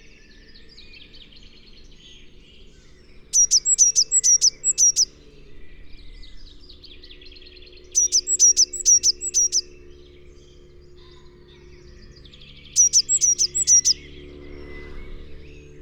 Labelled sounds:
Eurasian Blue Tit (Cyanistes caeruleus)
- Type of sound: call